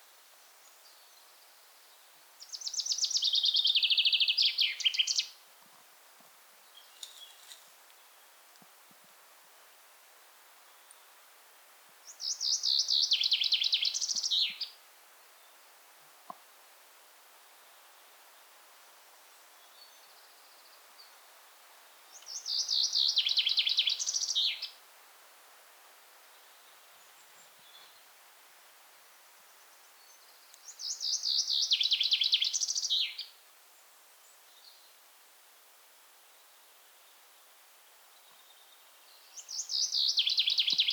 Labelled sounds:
Common Chaffinch (Fringilla coelebs)
- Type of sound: song
- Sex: male
- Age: adult
- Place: Gmina Łabowa (near Łosie), nowosądecki, Małopolskie, Poland
- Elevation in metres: 850
- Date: 2021-07-02 07:00